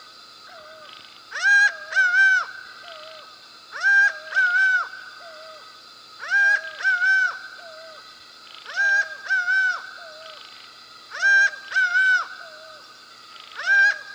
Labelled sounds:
Laughing Falcon (Herpetotheres cachinnans)
- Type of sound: duet
- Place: Rio Preto, Itanhaém, São Paulo, Brazil
- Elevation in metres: 10
- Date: 1994-08-27 18:35